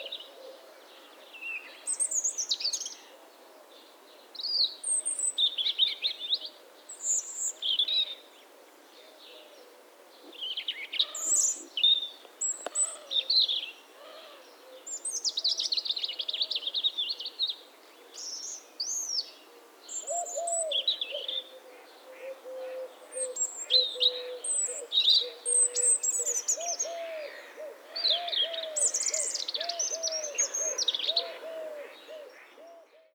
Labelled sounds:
European Robin (Erithacus rubecula)
- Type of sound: song